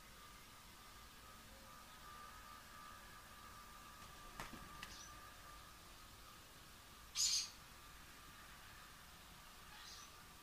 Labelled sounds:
Lesser Kestrel (Falco naumanni)